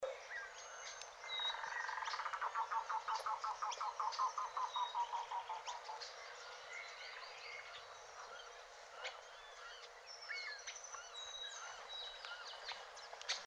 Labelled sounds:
Dark-billed Cuckoo (Coccyzus melacoryphus)
- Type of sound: song
- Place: Parque Nacional da Lagoa do Peixe, Mostardas, Rio Grande do Sul, Brazil
- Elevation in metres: 10
- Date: 2017-01-22 07:50